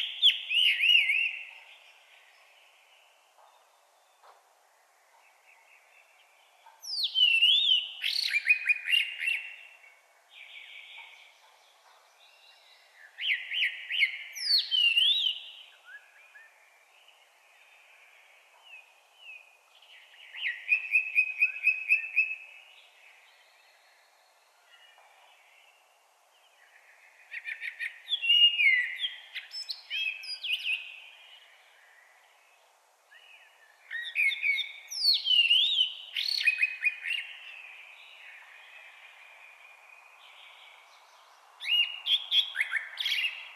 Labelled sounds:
Chinese Blackbird (Turdus mandarinus)